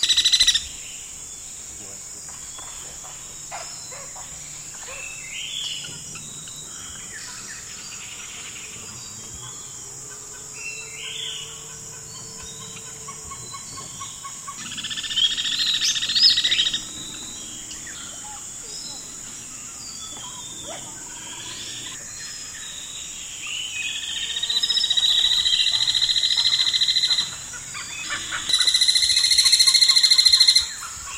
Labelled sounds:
Buff-necked Woodpecker (Meiglyptes tukki)
- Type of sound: song
- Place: Tenegang tributary, Lower Kinabatangan River, Sabah, Borneo, Malaysia
- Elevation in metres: 10
- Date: 2013-08-22 08:00
- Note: A group of foraging birds found here